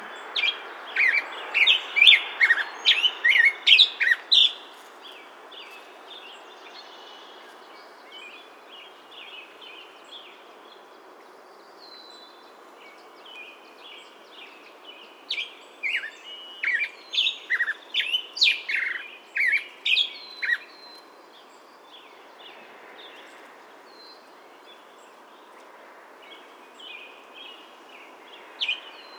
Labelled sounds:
Black-headed Grosbeak (Pheucticus melanocephalus)
- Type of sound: song
- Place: Olympia, Thurston County, Washington, United States
- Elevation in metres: 40
- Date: 2014-05-13 20:30